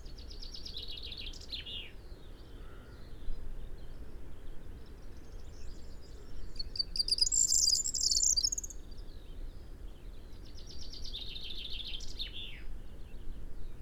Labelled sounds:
Corn Bunting (Emberiza calandra)
- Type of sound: song